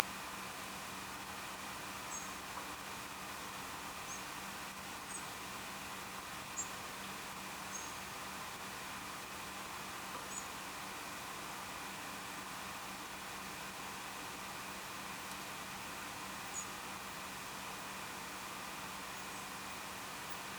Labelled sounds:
European Robin (Erithacus rubecula)
- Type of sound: nocturnal flight call
- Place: Skanörs södra stadspark, Vellinge Municipality, Skåne län, Sweden
- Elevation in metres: 0
- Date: 2020-09-16 01:30